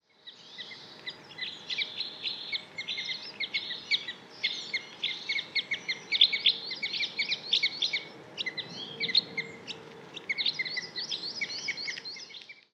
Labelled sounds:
Red Crossbill (Loxia curvirostra)
- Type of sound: flight call
- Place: Umeå stad, Västerbottens län, Sweden
- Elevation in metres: 10
- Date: 2024-03-15 08:00
- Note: SNR 43dB (ISO/ITU). Call type N4/C